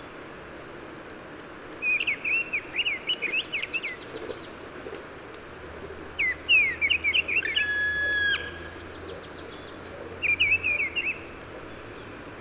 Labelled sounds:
Mistle Thrush (Turdus viscivorus)
- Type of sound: song